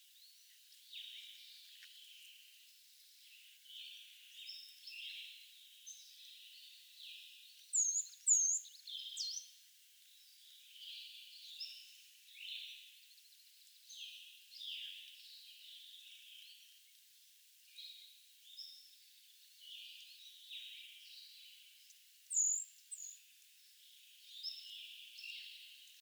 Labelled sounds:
Brown Creeper (Certhia americana)
- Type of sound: call